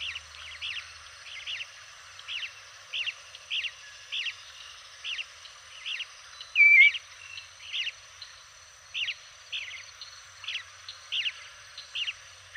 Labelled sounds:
Eastern Bluebird (Sialia sialis)
- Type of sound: call